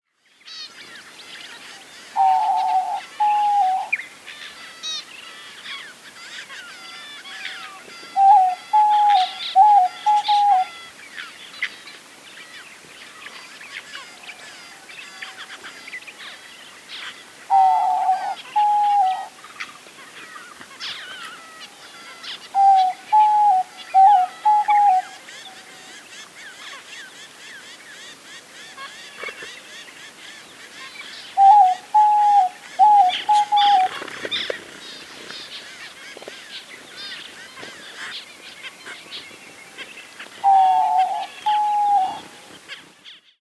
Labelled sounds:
Diamond Dove (Geopelia cuneata)
- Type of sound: song
- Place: Sturt NP, Olive Downs area, New South Wales, Australia
- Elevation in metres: 190
- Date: 2020-08-25 07:00